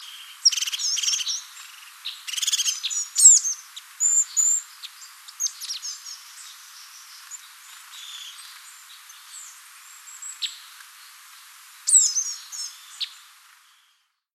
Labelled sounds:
European Crested Tit (Lophophanes cristatus)
- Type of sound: call
- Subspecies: mitratus
- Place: Eriz, Thun District, Canton of Bern, Switzerland
- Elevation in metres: 1500
- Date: 2014-08-04 08:30